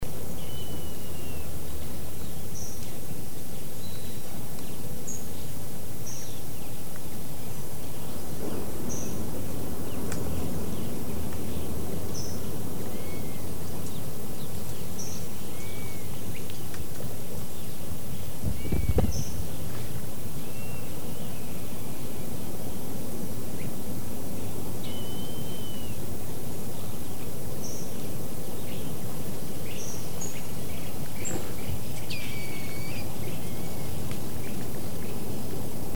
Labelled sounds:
Flammulated Flycatcher (Ramphotrigon flammulatum)
- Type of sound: call?
- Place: Playa de Oro Rd, W of Manzanillo, Colima, Mexico
- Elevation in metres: 150
- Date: 2001-02-15 07:50
- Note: Response to playback from a bird perched about 3 m up